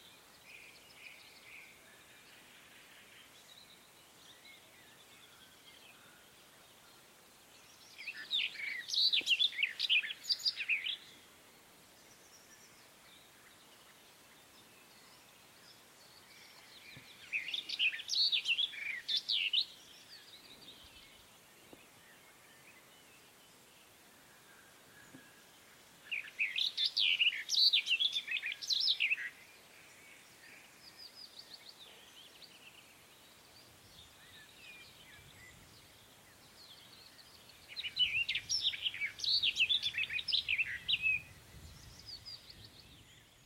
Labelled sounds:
Barred Warbler (Curruca nisoria)
- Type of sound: song